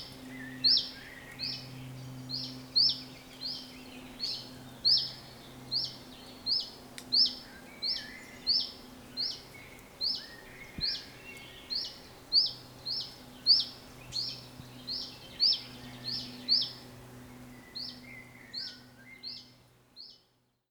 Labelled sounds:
Common Chiffchaff (Phylloscopus collybita)